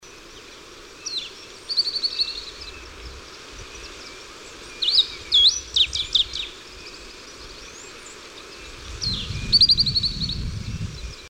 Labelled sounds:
Yellow-breasted Brushfinch (Atlapetes latinuchus)
- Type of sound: song
- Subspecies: spodionotus
- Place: Carchi: Páramo El Angel 5 km NE El Angel, Ecuador
- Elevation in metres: 3350
- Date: 1990-11-14